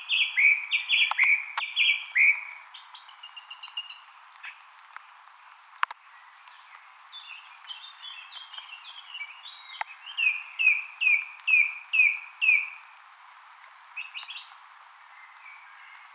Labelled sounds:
Song Thrush (Turdus philomelos)
- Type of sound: song